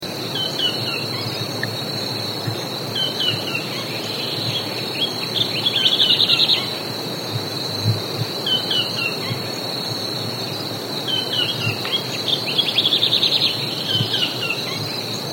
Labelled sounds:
Buff-throated Foliage-gleaner (Automolus ochrolaemus)
- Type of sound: song
- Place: Old rd Cochabamba - V. Tunari, Camp 4; Carrasco NP, Cochabamba 1000 -, Bolivia
- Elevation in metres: 1500
- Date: 1996-09-02 5:57